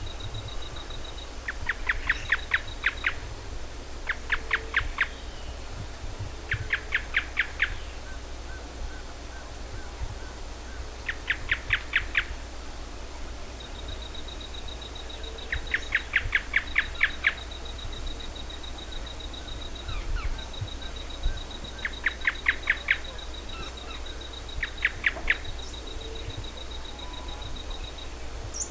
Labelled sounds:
Serra Antwren (Formicivora serrana)
- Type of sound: song
- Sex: male
- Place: Piedade de Caratinga, Minas Gerais, Brazil
- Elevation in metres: 900
- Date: 2017-09-01 07:00